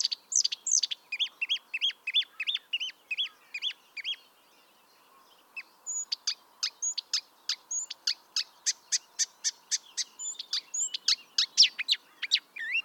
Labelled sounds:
Marsh Warbler (Acrocephalus palustris)
- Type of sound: song